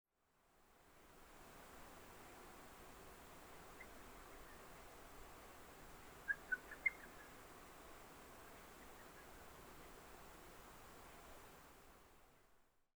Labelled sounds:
Lesser Cuckoo (Cuculus poliocephalus)
- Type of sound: song
- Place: Tianlin Community, Shanghai, China
- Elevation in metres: 10
- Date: 2022-05-23 02:00